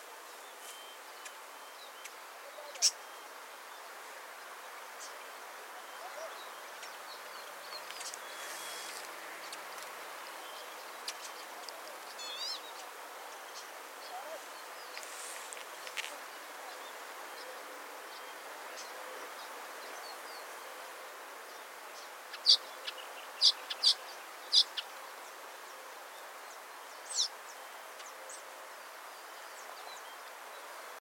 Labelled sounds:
Rüppell's Weaver (Ploceus galbula)
- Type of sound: call
- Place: Jazan, Saudi Arabia
- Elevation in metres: 70
- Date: 2014-01-21 12:30